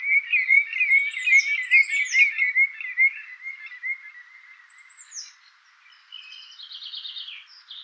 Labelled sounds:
Common Greenshank (Tringa nebularia)
- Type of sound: song
- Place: Laajalahti, Espoo, Uusimaa, Finland
- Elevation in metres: 20
- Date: 2016-04-29 12:25